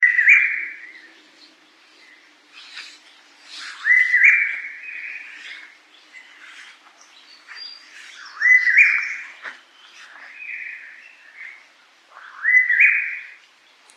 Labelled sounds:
Silver-eared Laughingthrush (Trochalopteron melanostigma)
- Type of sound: song
- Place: Doi Inthanon National Park, Thailand
- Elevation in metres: 1000
- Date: 2017-01-15 13:00
- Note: Hello, I would like to know the species that are heard. Thank you